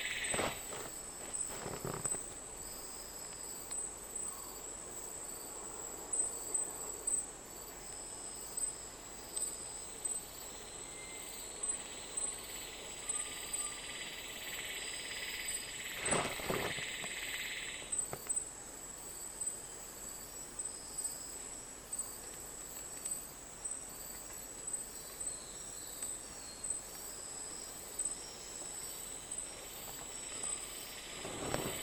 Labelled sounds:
Blue Jewel-babbler (Ptilorrhoa caerulescens)